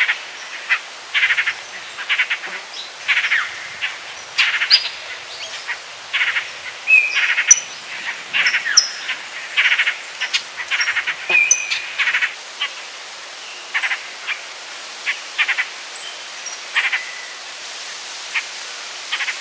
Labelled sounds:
Chopi Blackbird (Gnorimopsar chopi)